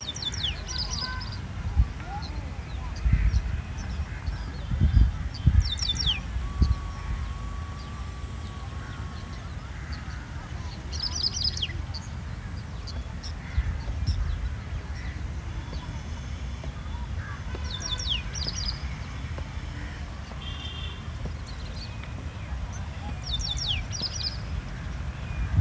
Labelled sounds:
White-browed Wagtail (Motacilla maderaspatensis)
- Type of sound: call, song
- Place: Chennai, Kanchipuram, Tamil Nadu, India
- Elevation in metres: 10
- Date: 2019-01-20 10:30
- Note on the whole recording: A bird calling from atop a rock